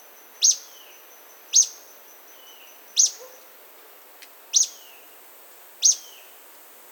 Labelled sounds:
Acadian Flycatcher (Empidonax virescens)
- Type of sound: call
- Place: Pipeline Road, Colon, Panama
- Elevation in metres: 100
- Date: 2019-01-30 11:00